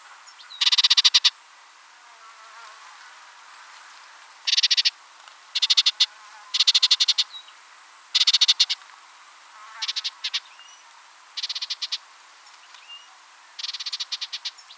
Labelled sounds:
Melodious Warbler (Hippolais polyglotta)
- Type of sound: alarm call, call
- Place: Monchique, Monchique, Faro, Portugal
- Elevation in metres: 900
- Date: 2019-06-29 12:00